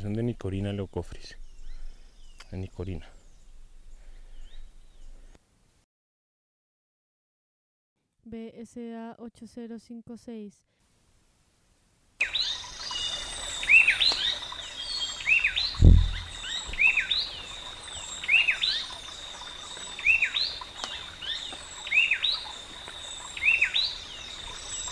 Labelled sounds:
Grey-breasted Wood Wren (Henicorhina leucophrys)